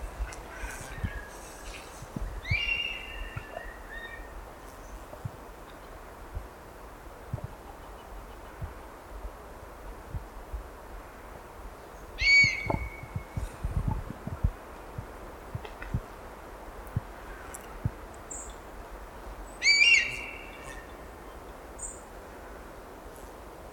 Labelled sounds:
European Honey Buzzard (Pernis apivorus)
- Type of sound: alarm call